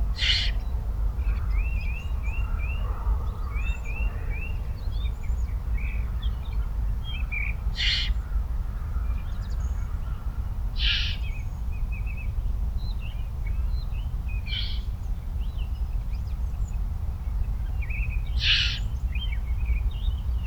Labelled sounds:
Eurasian Eagle-Owl (Bubo bubo)
- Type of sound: begging call